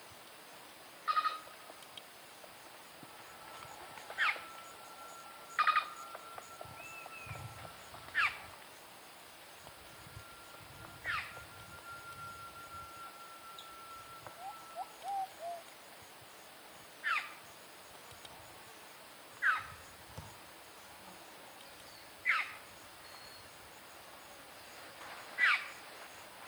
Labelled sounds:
Plush-crested Jay (Cyanocorax chrysops)